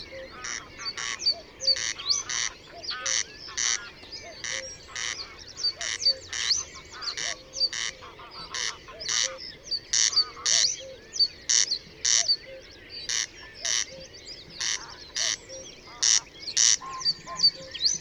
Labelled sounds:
Corn Crake (Crex crex)
- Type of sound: song
- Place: Wageningen, Wageningen, Gelderland, Netherlands
- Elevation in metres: 0
- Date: 2018-04-29 06:00